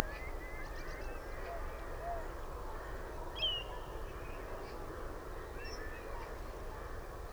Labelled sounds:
European Golden Plover (Pluvialis apricaria)
- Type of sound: flight call
- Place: Tacumshin Lake (East End), County Wexford, Ireland
- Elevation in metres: 0
- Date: 2024-01-06 08:00
- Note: One big flight call